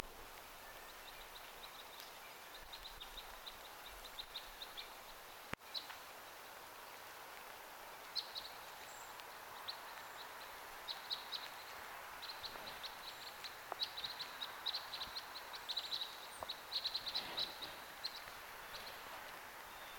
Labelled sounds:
Red Crossbill (Loxia curvirostra)
- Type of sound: call, flight call
- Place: Cedarriver (near Millis), Norfolk County, Massachusetts, United States
- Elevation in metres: 40
- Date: 2018-11-25 10:00
- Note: A group of Red Crossbills foraging in White Pine. Towards the end, two more birds flew in while calling